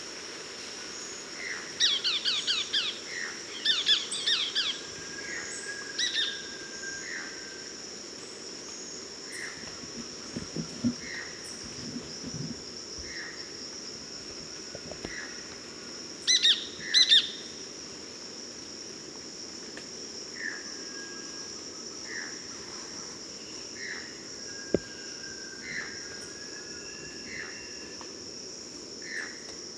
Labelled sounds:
Dusky-chested Flycatcher (Myiozetetes luteiventris)
- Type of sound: call, duet, song
- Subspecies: luteiventris
- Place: Parque Nacional da Amazonia, Itaituba, State of Pará, Brazil
- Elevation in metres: 100
- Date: 2023-06-15 08:00